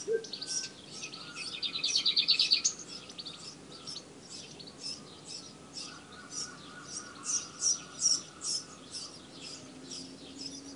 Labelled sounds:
Lesser Whitethroat (Curruca curruca)
- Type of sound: song
- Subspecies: curruca
- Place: Knott End-on-Sea, Fylde, Lancashire, England, United Kingdom
- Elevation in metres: 0
- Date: 2021-05-01 07:50